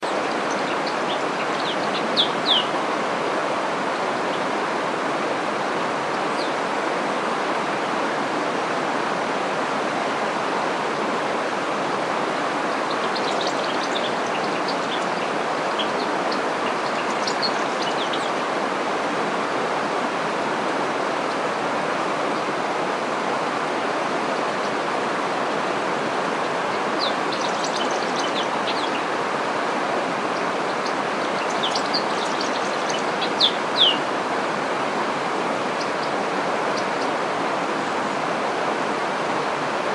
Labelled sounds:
Elegant Euphonia (Chlorophonia elegantissima)
- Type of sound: call, song
- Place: Morelia, Michoacán, Mexico
- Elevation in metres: 2000
- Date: 2013-06-08 11:18
- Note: Macho alimentándose en el dosel de un Salix sp. junto al río